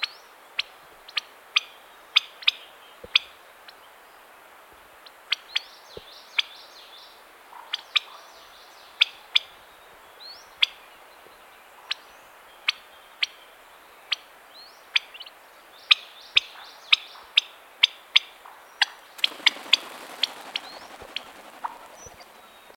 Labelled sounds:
Wild Turkey (Meleagris gallopavo)
- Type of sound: call